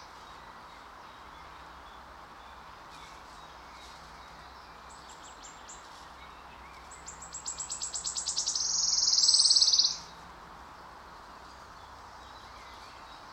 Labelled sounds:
Wood Warbler (Phylloscopus sibilatrix)
- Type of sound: song